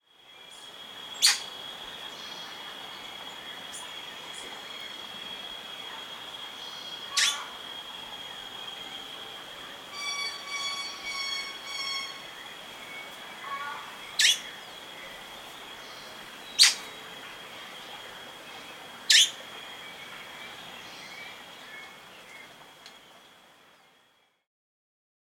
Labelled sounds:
Black-headed Saltator (Saltator atriceps)
- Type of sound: call
- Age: adult
- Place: Los Tarrales, Suchitepéquez, Guatemala
- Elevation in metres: 750
- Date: 2023-03-29 11:37